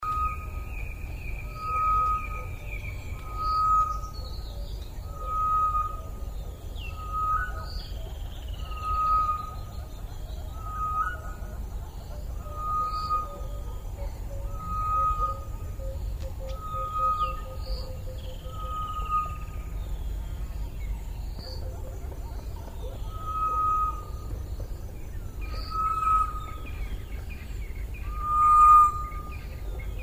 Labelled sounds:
Grey-headed Bushshrike (Malaconotus blanchoti)
- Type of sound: call
- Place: Hoedspruit, South Africa
- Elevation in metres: 512
- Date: 2008-12-11 06:00